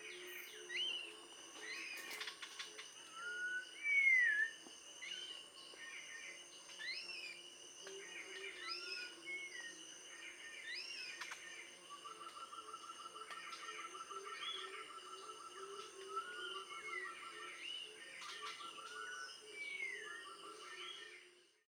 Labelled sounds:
White-tailed Alethe (Alethe diademata)